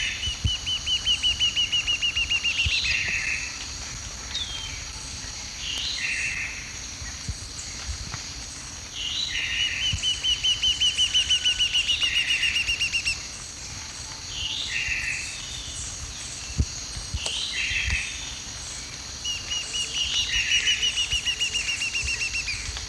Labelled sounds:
Duida Woodcreeper (Lepidocolaptes duidae)
- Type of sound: song